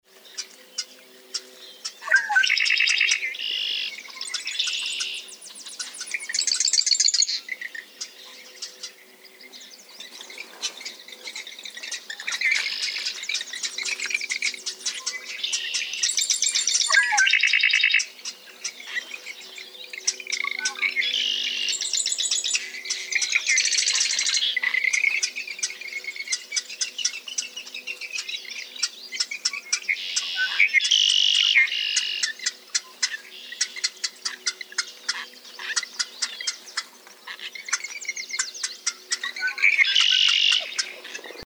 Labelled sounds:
Red-winged Blackbird (Agelaius phoeniceus)
- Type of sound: call, song
- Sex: female, male
- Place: Baie-du-Febvre, Nicolet-Yamaska, Québec, Canada
- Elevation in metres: 10
- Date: 2017-05-27 07:30
- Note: Habitat: freshwater marsh